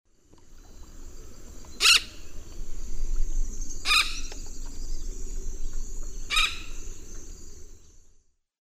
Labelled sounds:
Red-bellied Macaw (Orthopsittaca manilatus)
- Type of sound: flight call, flight calls
- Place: Orellana: Laguna Añangu ('Napo Wildlife Center'), s-bank Río Napo, Ecuador
- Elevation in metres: 235